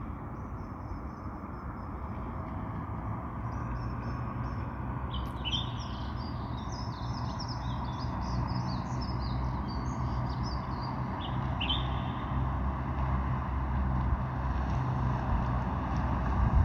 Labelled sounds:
Common Bulbul (Pycnonotus barbatus)
- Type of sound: song
- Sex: male
- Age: adult
- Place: Trees/bushes on the street, Morocco
- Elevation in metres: 0
- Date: 2024-01-26 08:00
- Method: in the hand
- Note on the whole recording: The recording was made early and it was still dark. There were a lot buildings , but the birds were singing from the bushes